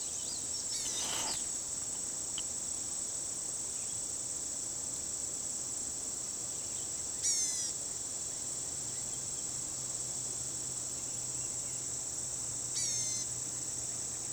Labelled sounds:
Blue-grey Gnatcatcher (Polioptila caerulea)
- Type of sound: call
- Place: Marshall Township (near Wexford), Allegheny County, Pennsylvania, United States
- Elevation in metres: 320
- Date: 2011-08-11 09:25
- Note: Unmodified. A clearing within State Game Land No 203